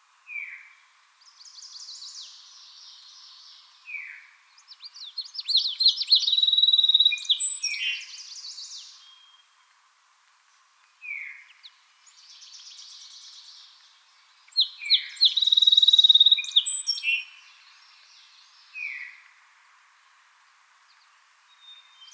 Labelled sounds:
Song Sparrow (Melospiza melodia)
- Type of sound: song